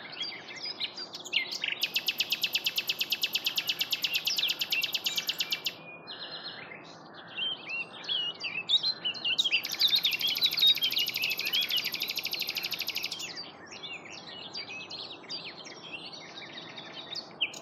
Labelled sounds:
Common Nightingale (Luscinia megarhynchos)
- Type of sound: song